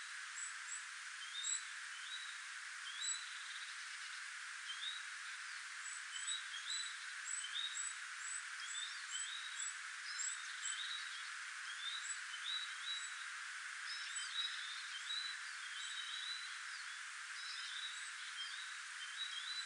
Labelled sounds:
Eurasian Siskin (Spinus spinus)